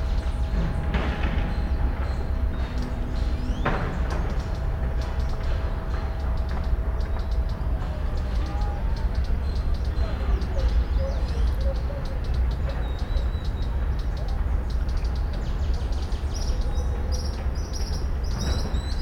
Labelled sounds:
Green Kingfisher (Chloroceryle americana)
- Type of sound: song